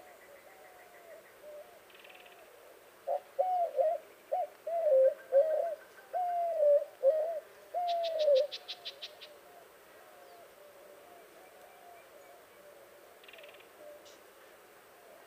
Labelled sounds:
White-winged Dove (Zenaida asiatica)
- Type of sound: song